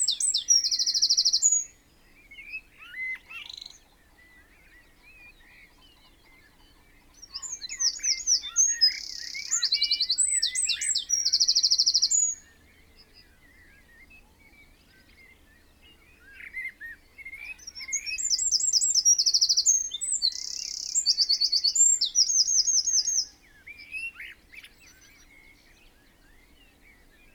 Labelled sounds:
Common Blackbird (Turdus merula)